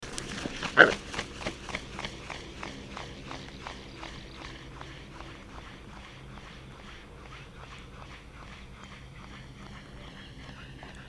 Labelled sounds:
Arabian Bustard (Ardeotis arabs)
- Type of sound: call
- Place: Aledeghe WIldlife Reserve, Ethiopia
- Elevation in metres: 800
- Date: 2014-12-26 06:20
- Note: a single call from a bird flushing off the ground of heavily grazed grasslands with a few scattered trees